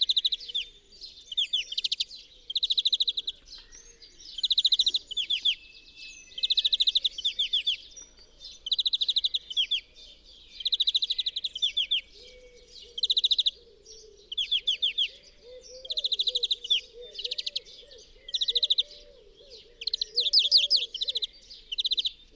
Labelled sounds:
European Greenfinch (Chloris chloris)